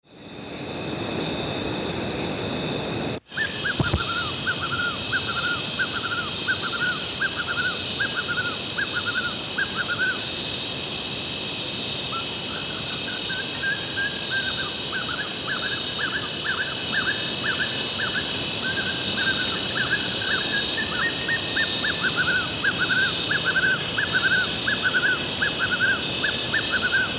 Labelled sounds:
Lyre-tailed Nightjar (Uropsalis lyra)
- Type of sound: call, song
- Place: Napo: km 11.6 Narupa-Loreto road, Ecuador
- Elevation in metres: 1350
- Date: 1996-09-21 19:00